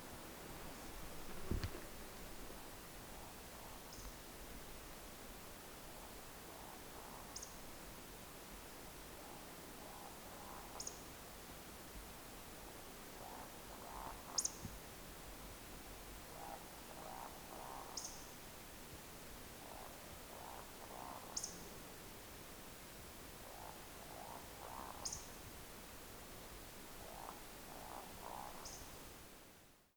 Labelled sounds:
Eurasian Woodcock (Scolopax rusticola)
- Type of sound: song